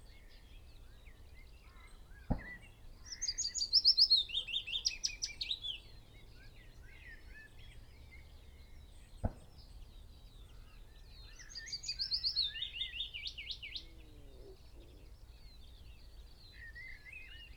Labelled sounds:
Willow Warbler (Phylloscopus trochilus)
- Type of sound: song